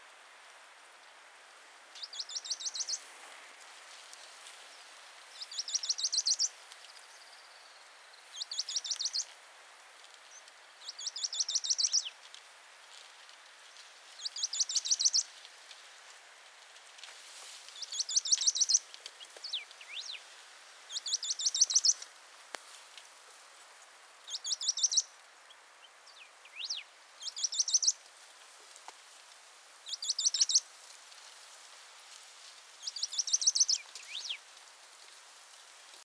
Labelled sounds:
Maquis Canastero (Asthenes heterura)
- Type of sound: song